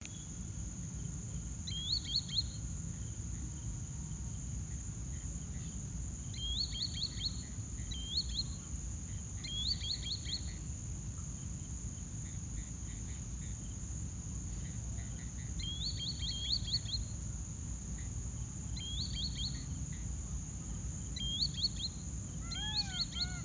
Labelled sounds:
Green Sandpiper (Tringa ochropus)
- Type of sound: call, flight call
- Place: Mavalli, Uttara Kannada, Karnataka, India
- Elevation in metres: 10
- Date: 2018-09-14 16:50